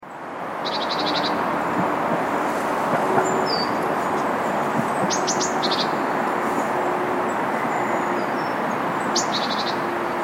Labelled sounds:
Great Tit (Parus major)
- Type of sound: alarm call, call
- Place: Parque do Lago, Cidade da cultura, Santiago de Compostela, A Coruña, Galicia, Spain
- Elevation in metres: 260
- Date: 2020-09-25 19:30